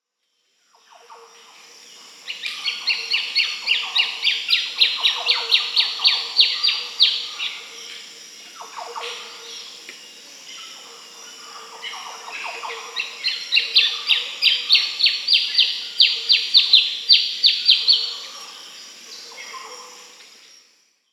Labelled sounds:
Brown-backed Honeyeater (Ramsayornis modestus)
- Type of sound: song
- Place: Forest Creek, Queensland, Australia
- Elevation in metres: 20
- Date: 2013-11-08 06:00